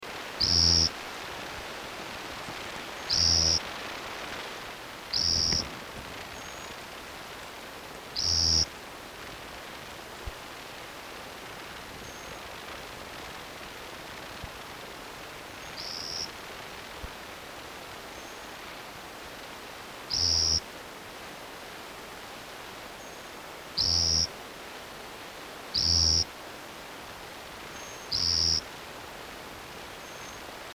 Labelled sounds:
Madagascar Lark (Eremopterix hova)
- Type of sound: song
- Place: Tulear area, just to the south of the Mangrove Hotel, Madagascar
- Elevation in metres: 5